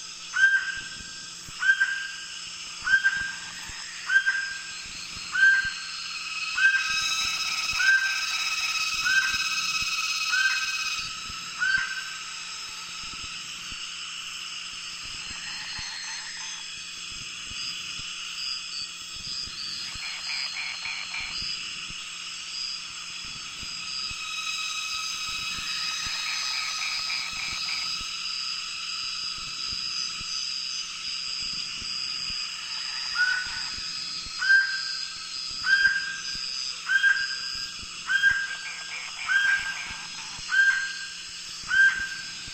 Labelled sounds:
Shovel-billed Kookaburra (Clytoceyx rex)
- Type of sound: song